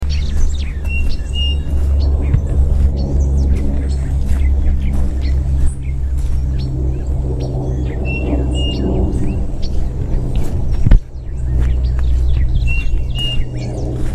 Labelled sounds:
Striped Cuckoo (Tapera naevia)
- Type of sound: song
- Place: Road between Bagua Chica and Imazita, Amazonas, Peru
- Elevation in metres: 300
- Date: 2006-09-18 12:00
- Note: Compare rec 8317